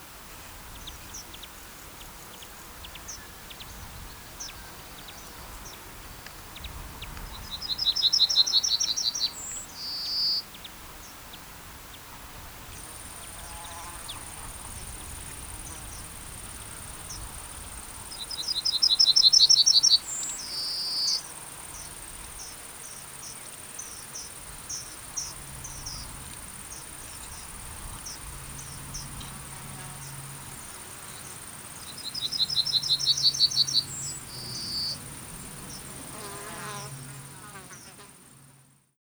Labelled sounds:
Yellowhammer (Emberiza citrinella)